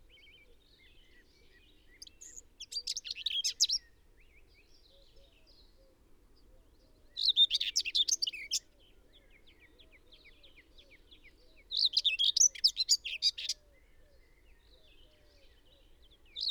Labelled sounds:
Common Whitethroat (Curruca communis)
- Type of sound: song